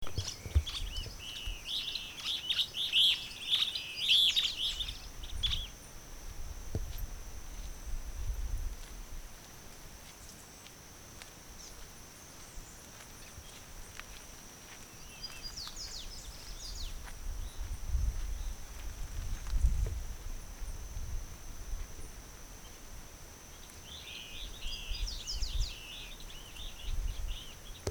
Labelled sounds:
Yellow-bellied Elaenia (Elaenia flavogaster)
- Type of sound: song
- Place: Salto Velo de Novia, Alejandría, Antioquia, Colombia
- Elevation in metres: 1600
- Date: 2015-10-31 10:06